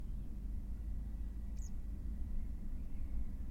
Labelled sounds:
Western Yellow Wagtail (Motacilla flava)
- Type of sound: nocturnal flight call
- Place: Great Britain, North Yorkshire, England, United Kingdom
- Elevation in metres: 30
- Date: 2020-04-08 00:30